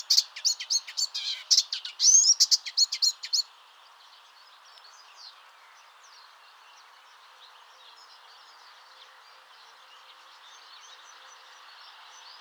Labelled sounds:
Western Olivaceous Warbler (Iduna opaca)